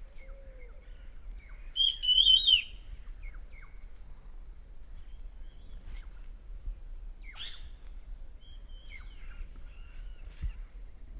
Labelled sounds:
Stripe-backed Antbird (Myrmorchilus strigilatus)